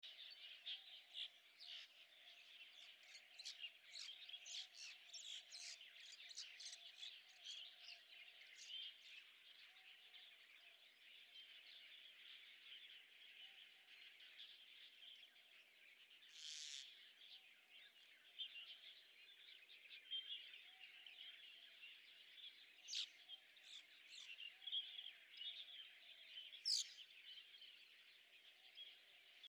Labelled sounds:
Red-billed Starling (Spodiopsar sericeus)
- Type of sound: song
- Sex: male
- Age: adult
- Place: 华东疗养院, Wu Xi Shi, Jiang Su Sheng, China
- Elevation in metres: 30
- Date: 2019-04-04 05:51
- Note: 树顶,被八哥赶走